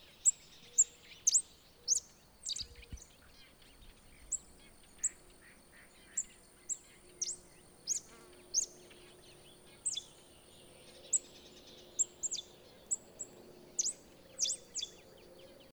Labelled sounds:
Botteri's Sparrow (Peucaea botterii)
- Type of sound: song